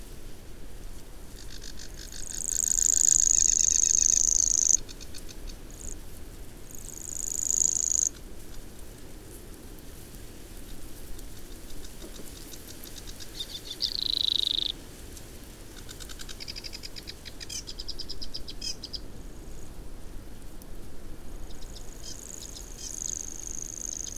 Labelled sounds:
Common Grasshopper Warbler (Locustella naevia)
- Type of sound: song
- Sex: male
- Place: Dervaig, Argyll and Bute, Scotland, United Kingdom
- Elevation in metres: 0
- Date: 2011-04-11 21:49
- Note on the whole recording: Grasshopper warbler song soundscape ... not filtered ... parabolic ... windy